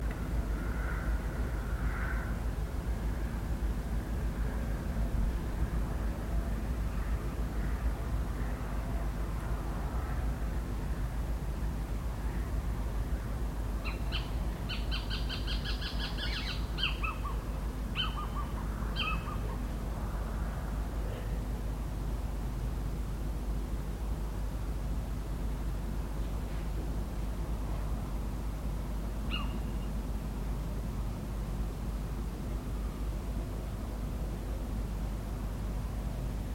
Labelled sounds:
Little Owl (Athene noctua)
- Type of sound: call
- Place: Driel, Overbetuwe, Gelderland, Netherlands
- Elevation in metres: 10
- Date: 2016-09-16 23:00
- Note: pair automatically recorded at night